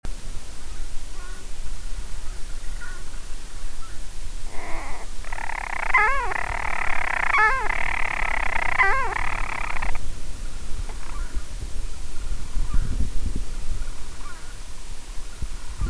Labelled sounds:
European Storm Petrel (Hydrobates pelagicus)
- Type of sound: song
- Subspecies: pelagicus
- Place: Bàgh a' Bhaile, Hiort, Na h-Eileanan an Iar, Scotland, United Kingdom
- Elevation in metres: 40
- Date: 2015-06-18 00:05